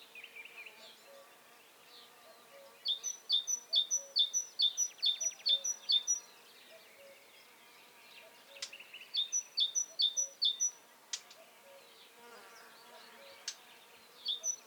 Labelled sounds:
Great Tit (Parus major)
- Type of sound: song